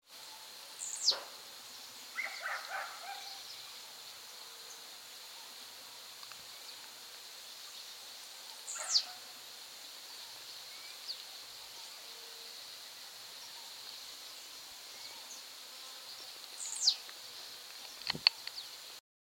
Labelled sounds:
Blue-black Grassquit (Volatinia jacarina)
- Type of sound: song
- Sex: male
- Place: Belo Oriente, Minas Gerais, Brazil
- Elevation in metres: 260
- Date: 2014-02-03 11:00